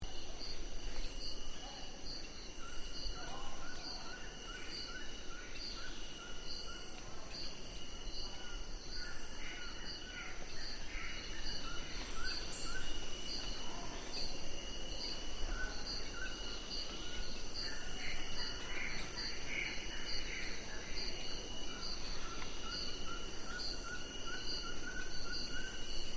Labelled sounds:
Wing-barred Piprites (Piprites chloris)
- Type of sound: song
- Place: Cristalino Jungle Lodge, MT, Brazil
- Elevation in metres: 260
- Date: 2011-09-20 06:24
- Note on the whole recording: Song from a fairly distant bird (> 30m), pointing the mic at head-level. Recorded along the trail to the new 50m tower in terra firme forest